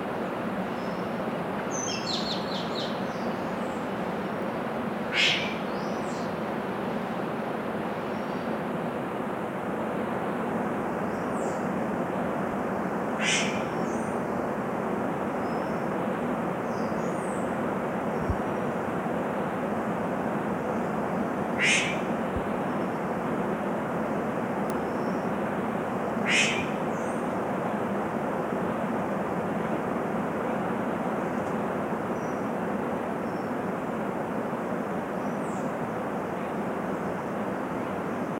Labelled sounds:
Black-collared Jay (Cyanolyca armillata)
- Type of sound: call